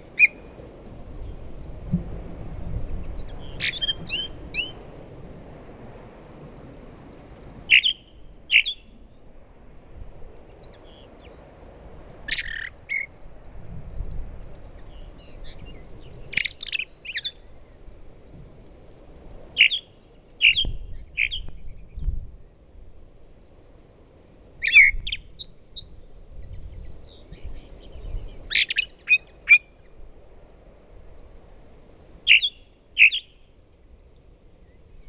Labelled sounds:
Ring Ouzel (Turdus torquatus)
- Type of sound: song